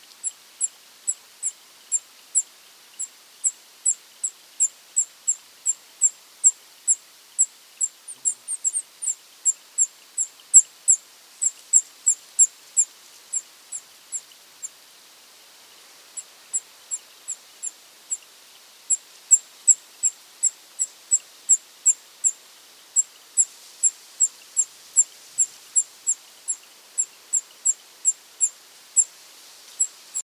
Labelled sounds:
Masked Mountain Tanager (Tephrophilus wetmorei)
- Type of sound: song?